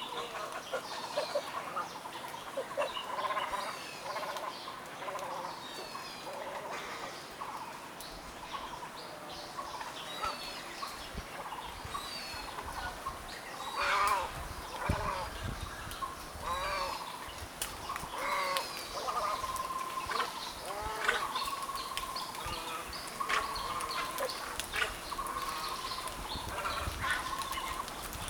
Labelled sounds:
Little Egret (Egretta garzetta)
- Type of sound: call